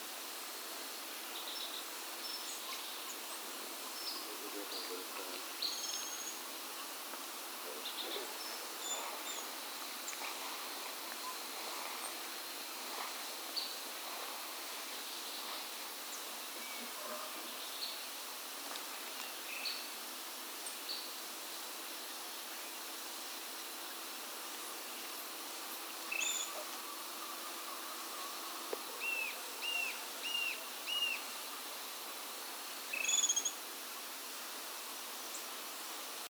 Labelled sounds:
Grey-capped Tyrannulet (Phyllomyias griseocapilla)
- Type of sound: call